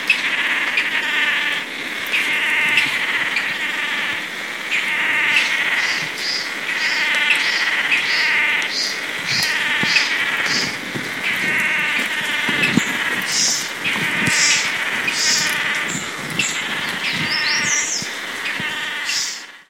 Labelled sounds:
Blue Manakin (Chiroxiphia caudata)
- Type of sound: call